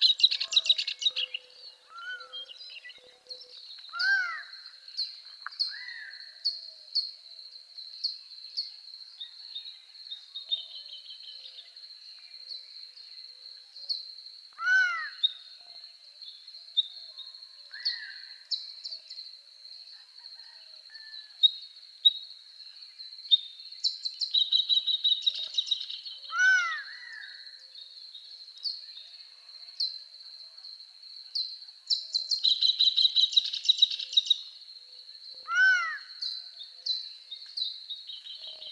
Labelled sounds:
Gambel's Quail (Callipepla gambelii)
- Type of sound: call